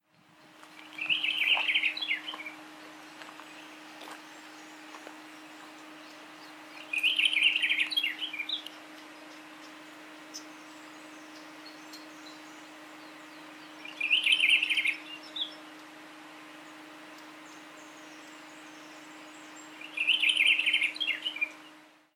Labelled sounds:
Sombre Greenbul (Andropadus importunus)
- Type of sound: song
- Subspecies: insularis
- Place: Chale Island, Kwale, Kenya
- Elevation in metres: 0
- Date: 2017-07-24 06:55
- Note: Recorder: iPhone 5s; amplified, background noise reduced using Audacity